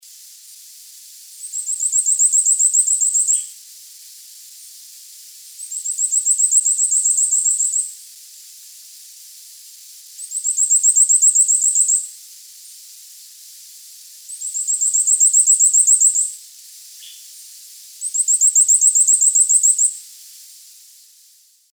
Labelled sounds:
Fawn-breasted Tanager (Pipraeidea melanonota)
- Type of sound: song
- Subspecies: melanonota
- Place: Itatiaia National Park. Agulhas Negras road, Brazil
- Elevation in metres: 1990
- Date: 1997-11-06 13:35
- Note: Near nest in a fir tree in the garden of the Casa de Pedra